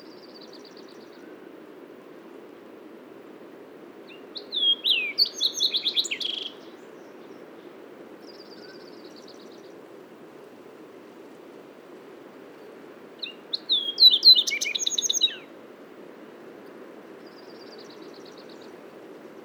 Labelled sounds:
Thick-billed Fox Sparrow (Passerella megarhyncha)
- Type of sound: song